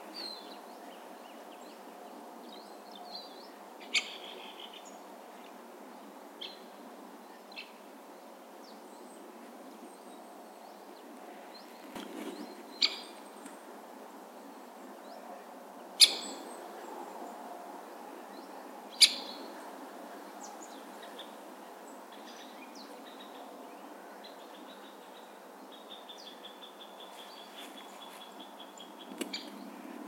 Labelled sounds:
Great Spotted Woodpecker (Dendrocopos major)
- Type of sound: alarm call
- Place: Bobingen / Schwettinger -in Bayern, Germany
- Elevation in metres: 516
- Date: 2018-09-30